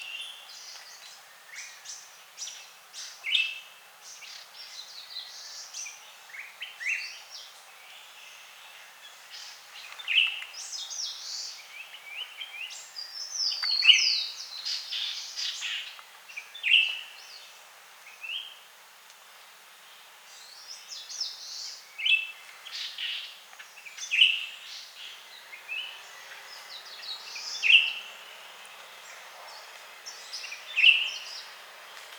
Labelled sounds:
Blue-winged Leafbird (Chloropsis moluccensis)
- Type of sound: song